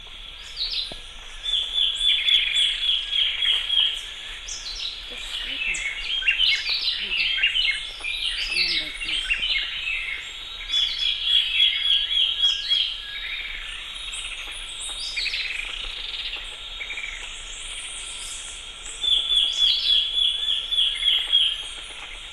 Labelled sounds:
Zeledon's Antbird (Percnostola zeledoni)
- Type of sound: song
- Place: Darien Cana, Panama
- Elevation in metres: 600
- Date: 1995-04-15
- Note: ID certainty 70%. (Archiv. tape 28 side B track 5 seq. A)